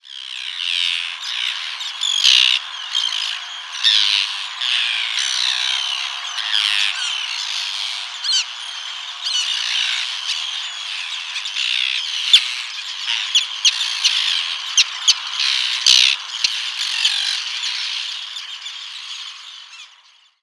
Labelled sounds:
Arctic Tern (Sterna paradisaea)
- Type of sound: alarm call, flight call, song
- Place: Hadsel, Nordland, Norway
- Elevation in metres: 90
- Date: 2015-07-15 15:30